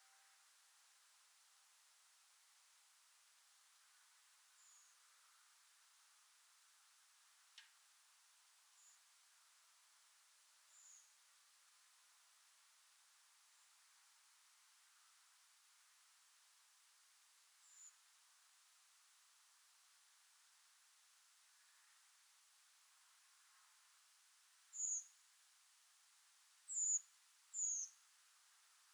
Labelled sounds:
Redwing (Turdus iliacus)
- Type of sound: flight call